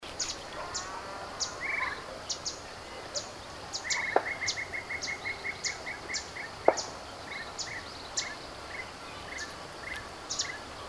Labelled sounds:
Lesser Ground Cuckoo (Morococcyx erythropygus)
- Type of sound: song
- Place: La Paz, Departamento de La Paz, Honduras
- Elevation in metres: 600
- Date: 2019-12-26 08:00
- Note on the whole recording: Grabado con Olympus LS-P4 en las lagunas de oxidación de La Paz